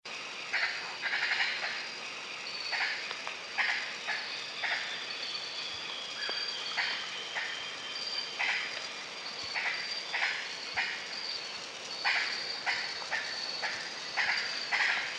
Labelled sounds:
Lettered Aracari (Pteroglossus inscriptus)
- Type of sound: alarm call, call
- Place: Estação Ecológica de Murici, Murici, Alagoas, Brazil
- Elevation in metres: 550
- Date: 2019-02-26 5:40
- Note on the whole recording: DCB 756-4